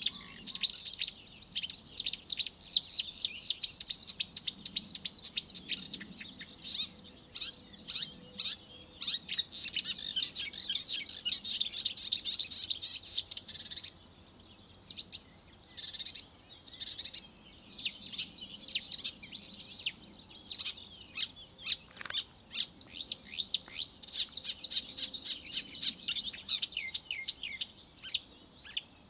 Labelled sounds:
Marsh Warbler (Acrocephalus palustris)
- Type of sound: song